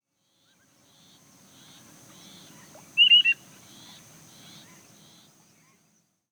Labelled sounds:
Terek Sandpiper (Xenus cinereus)
- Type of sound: call
- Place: Jiuduansha Wetland National Nature Reserve, Shanghai, China
- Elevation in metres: 0
- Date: 2023-09-08 05:33